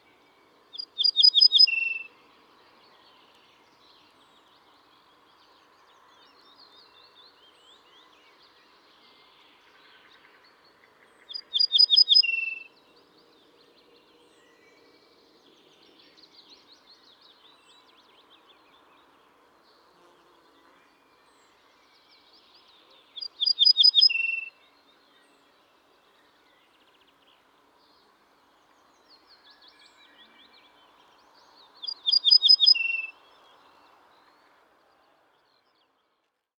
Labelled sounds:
Ortolan Bunting (Emberiza hortulana)
- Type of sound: song